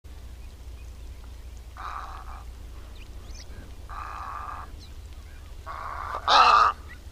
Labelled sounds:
Little Egret (Egretta garzetta)
- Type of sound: call
- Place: salinas de bonanza, sanlúcar de barrameda, cádiz, andalucía, Spain
- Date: 2016-06-18